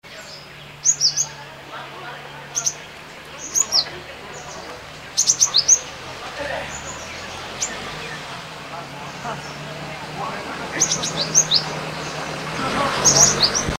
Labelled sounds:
Cinereous Tit (Parus cinereus)
- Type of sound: call
- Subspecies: vauriei
- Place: Kaziranga National Park Head Quarters, Golaghat, Assam, India
- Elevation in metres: 90
- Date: 2012-11-23 07:00
- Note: Two birds in trees overlooking the head quarters